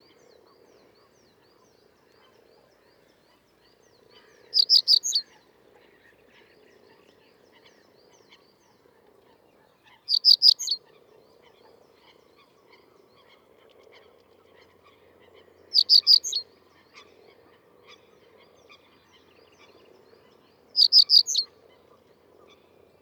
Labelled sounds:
Common Reed Bunting (Emberiza schoeniclus)
- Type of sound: song
- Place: near Capheaton, Northumberland, England, United Kingdom
- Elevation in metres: 190
- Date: 2010-04-11 11:00